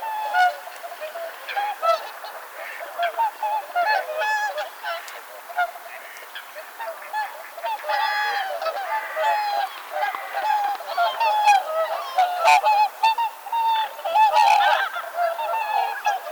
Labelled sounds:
Whooper Swan (Cygnus cygnus)